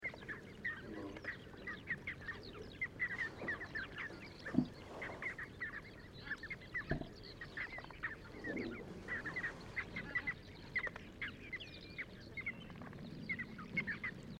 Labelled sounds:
Red Knot (Calidris canutus)
- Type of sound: call
- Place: Great Britain (near Kilnsea), East Riding of Yorkshire, England, United Kingdom
- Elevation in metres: 0
- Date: 2019-09-29 08:30